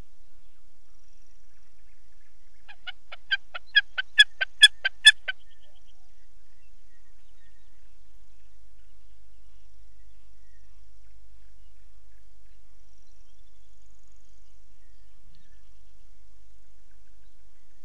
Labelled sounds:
Common Snipe (Gallinago gallinago)
- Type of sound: call